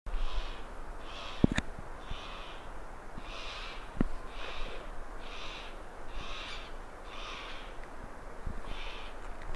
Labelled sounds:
Eurasian Jay (Garrulus glandarius)
- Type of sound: song
- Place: Muotathal, Schwyz, Schwyz, Switzerland
- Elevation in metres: 750
- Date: 2016-02-05 09:30